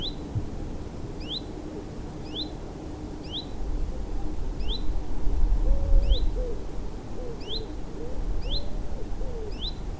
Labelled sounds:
Common Chiffchaff (Phylloscopus collybita)
- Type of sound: call
- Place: Hobro, Mariagerfjord Municipality, North Denmark Region, Denmark
- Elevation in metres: 20
- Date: 2022-08-08 19:03